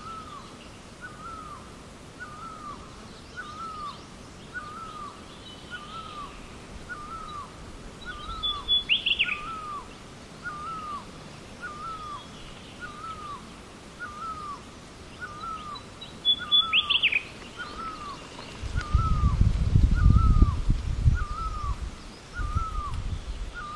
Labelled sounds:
Great Barbet (Psilopogon virens)